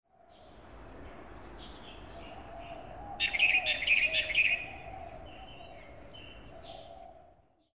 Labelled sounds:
Light-vented Bulbul (Pycnonotus sinensis)
- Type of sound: song
- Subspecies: sinensis
- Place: Tianlin Community, Shanghai, China
- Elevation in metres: 10
- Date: 2022-04-08 06:30